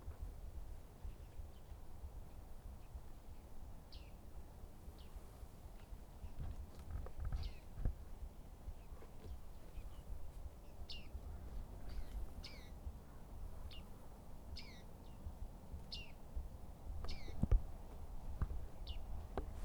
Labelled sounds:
Bearded Reedling (Panurus biarmicus)
- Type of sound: call